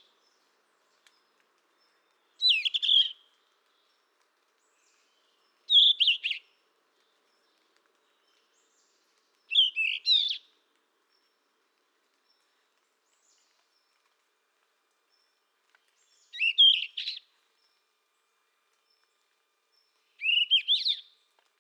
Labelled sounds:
Yellow-rumped Flycatcher (Ficedula zanthopygia)
- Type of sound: song